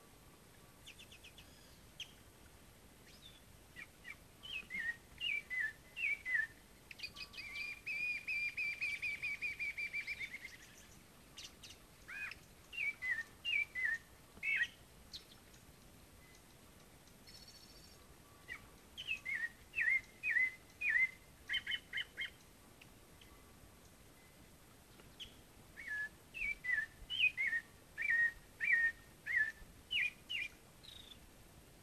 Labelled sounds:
Rufous-bellied Thrush (Turdus rufiventris)
- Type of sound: song